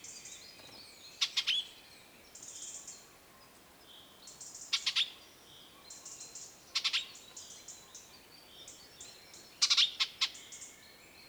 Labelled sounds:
Icterine Warbler (Hippolais icterina)